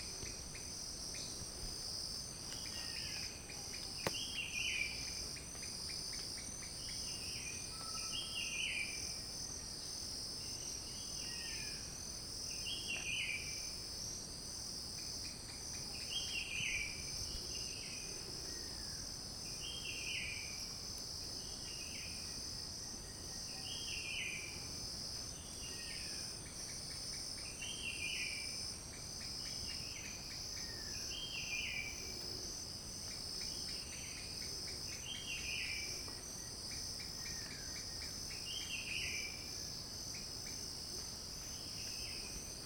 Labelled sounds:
Long-crested Pygmy Tyrant (Lophotriccus eulophotes)
- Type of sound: call
- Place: Feijó, Acre - Gleba Afluente, Brazil
- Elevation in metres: 220
- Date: 2017-08-14 09:46